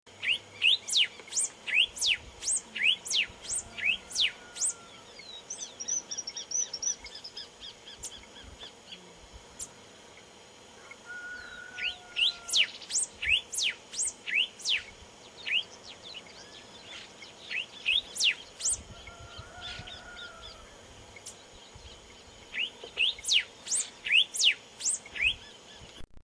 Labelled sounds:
Yellow Cardinal (Gubernatrix cristata)
- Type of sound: call, song
- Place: Marmarajá, Lavalleja, Uruguay
- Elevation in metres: 00
- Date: 2007-01-07 9:30